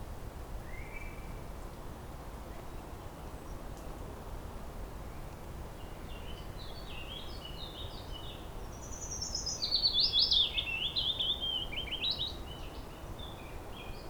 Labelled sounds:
Willow Warbler (Phylloscopus trochilus)
- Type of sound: song